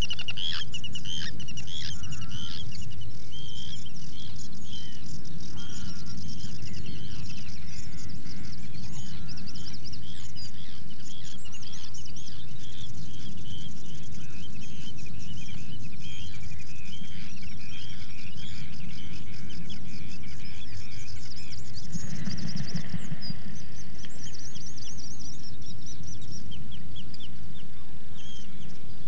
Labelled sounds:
Arctic Tern (Sterna paradisaea)
- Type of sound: flight call